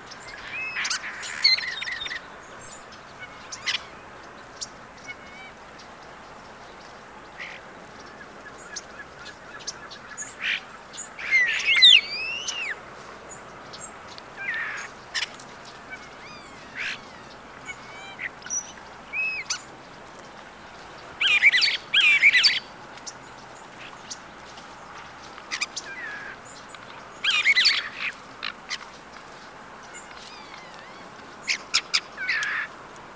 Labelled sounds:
Common Starling (Sturnus vulgaris)
- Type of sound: song